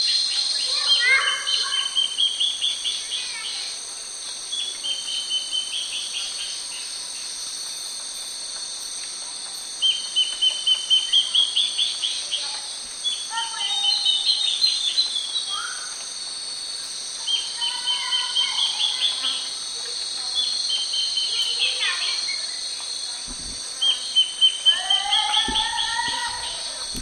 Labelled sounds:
Guianan Warbling Antbird (Hypocnemis cantator)
- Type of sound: song
- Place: Montsinéry, sentier du bagne des Annamites, French Guiana
- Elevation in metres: 20
- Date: 2018-09-08 10:30